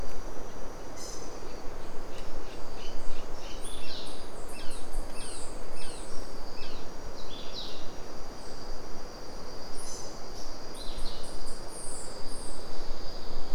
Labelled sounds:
Little Cuckoo (Coccycua minuta)
- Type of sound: call
- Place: Bosque El Algarrobo, Vereda San Pedro, Tamara, Casanare, Colombia
- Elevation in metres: 560
- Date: 2015-03-22 10:36